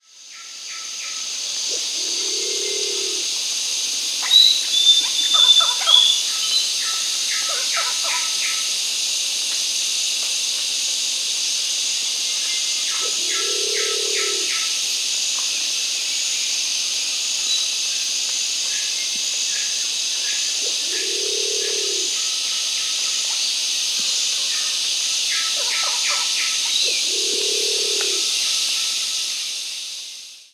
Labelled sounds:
Green Imperial Pigeon (Ducula aenea)
- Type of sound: song
- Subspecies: polia
- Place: Katikutana Selatan, Kabupaten Sumba Tengah, Nusa Tenggara Timur, Indonesia
- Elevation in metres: 420
- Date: 2016-04-20 11:00